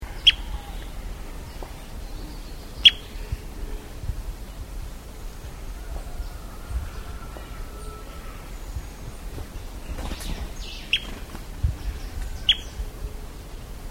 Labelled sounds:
Small-billed Elaenia (Elaenia parvirostris)
- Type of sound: call
- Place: Pampa Grande, Tariquia, Tarija, Bolivia
- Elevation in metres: 1050
- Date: 1992-10-06 8:00